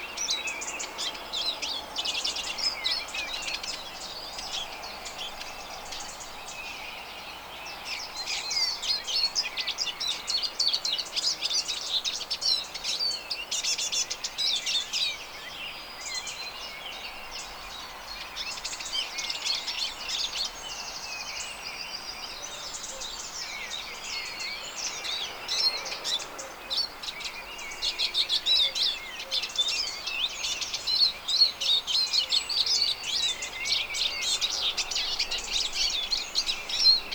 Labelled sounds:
Eurasian Siskin (Spinus spinus)
- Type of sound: song